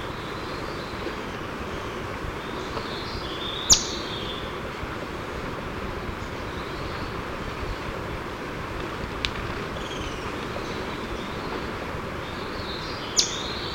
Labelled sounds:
Flavescent Flycatcher (Myiophobus flavicans)
- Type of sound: call